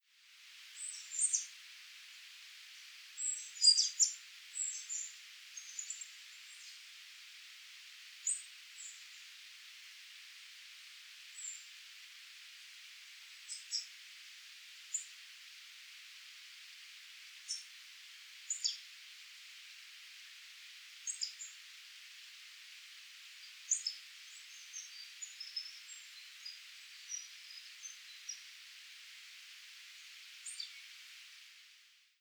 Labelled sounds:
Marsh Tit (Poecile palustris)
- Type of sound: call
- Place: Berdorf, Echternach, Grevenmacher, Luxembourg
- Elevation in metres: 320
- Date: 2017-07-29 10:00
- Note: highpass filter, noise reduction provinciale weg door bos met oude bomen fouragerend, adult, 2 vogels